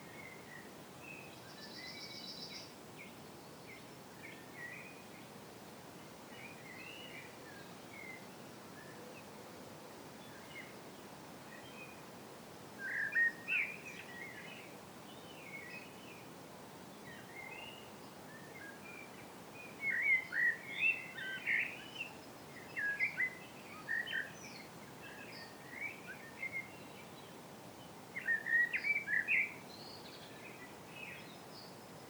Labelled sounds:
Common Blackbird (Turdus merula)
- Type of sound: song